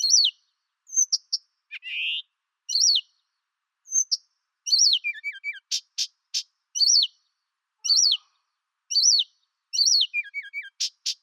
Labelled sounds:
Blyth's Reed Warbler (Acrocephalus dumetorum)
- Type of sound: song